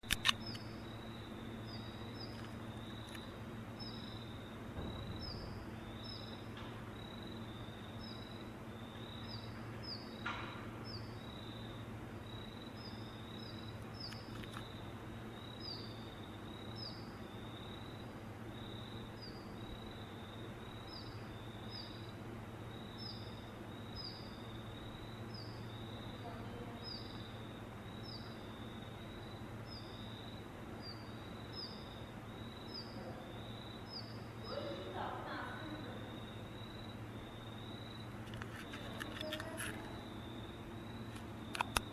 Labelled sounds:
Brown Rock Chat (Oenanthe fusca)
- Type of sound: call
- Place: Pune, Maharashtra, India
- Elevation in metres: 703
- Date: 2016-12-29 07:00
- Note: Sitting on the roof of girl's hostel building at Symbiosis University Campus, Lavale, Pune and calling